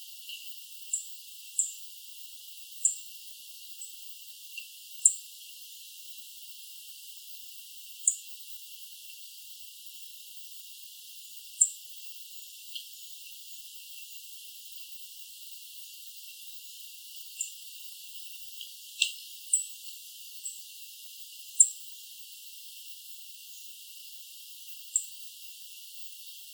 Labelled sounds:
Song Thrush (Turdus philomelos)
- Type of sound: call